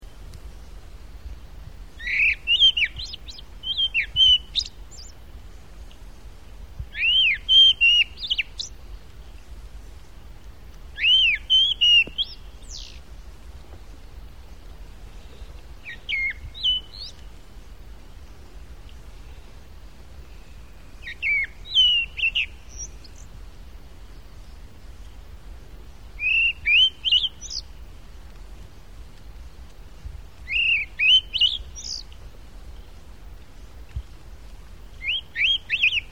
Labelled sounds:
Great Thrush (Turdus fuscater)
- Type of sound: Song
- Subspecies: fuscater
- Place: Cotapata Trail (behind the petrol station), La Paz, Bolivia
- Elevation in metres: 2950
- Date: 1993-11-09 5:35